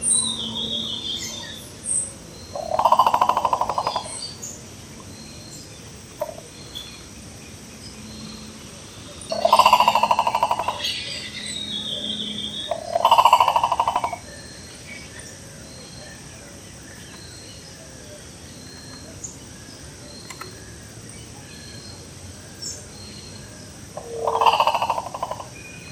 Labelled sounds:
Green Ibis (Mesembrinibis cayennensis)
- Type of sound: song